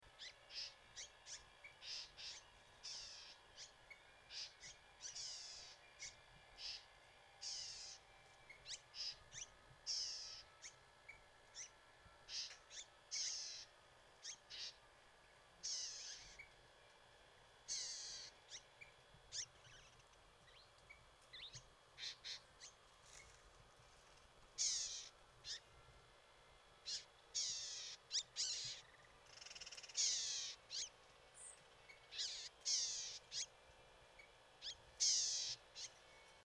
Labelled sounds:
White-lored Gnatcatcher (Polioptila albiloris)
- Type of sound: alarm call, call
- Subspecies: vanrossemi
- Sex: male
- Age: adult
- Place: Xuchapa, Izúcar de Matamoros, Puebla, Mexico
- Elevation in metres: 1400
- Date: 2021-12-14 11:00